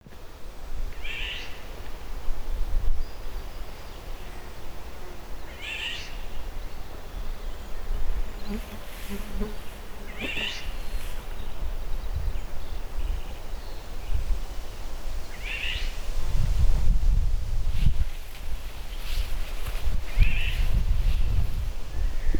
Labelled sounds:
Eurasian Golden Oriole (Oriolus oriolus)
- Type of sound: call
- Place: Minden-Lübbecke (near Rahden), Detmold, Nordrhein-Westfalen, Germany
- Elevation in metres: 40
- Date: 2022-06-08 12:00